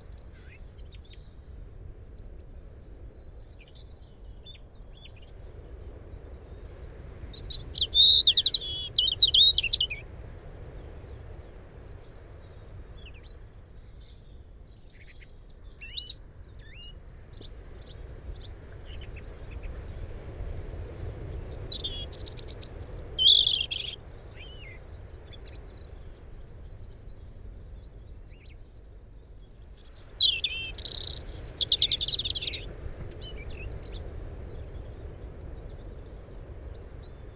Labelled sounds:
European Robin (Erithacus rubecula)
- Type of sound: song